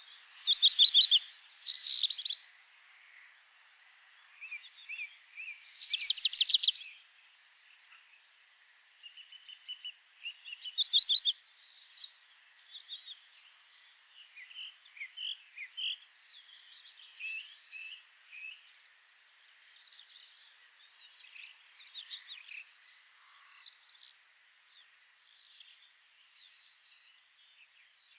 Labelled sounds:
Black Redstart (Phoenicurus ochruros)
- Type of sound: song